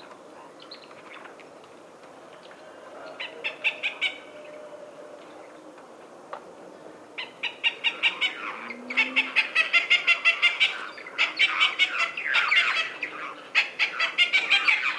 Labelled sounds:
White-fronted Amazon (Amazona albifrons)